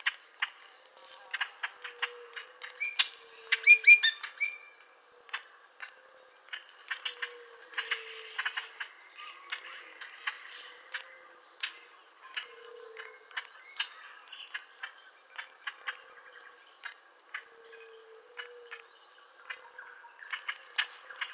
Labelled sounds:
Velvet-fronted Grackle (Lampropsar tanagrinus)